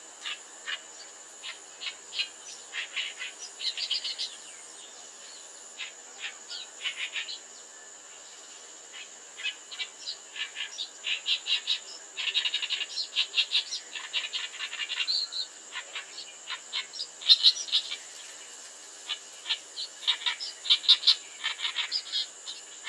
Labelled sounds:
Oriental Reed Warbler (Acrocephalus orientalis)
- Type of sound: subsong